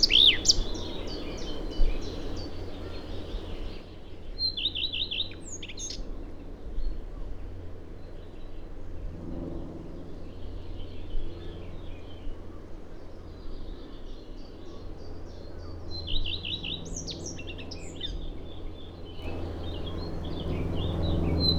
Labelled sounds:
Common Redstart (Phoenicurus phoenicurus)
- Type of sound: song